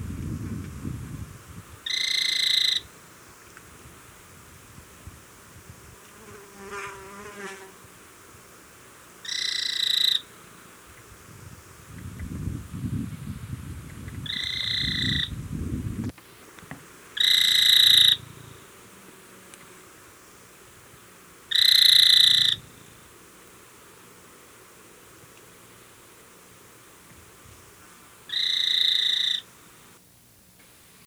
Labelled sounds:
Loja Tapaculo (Scytalopus androstictus)
- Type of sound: call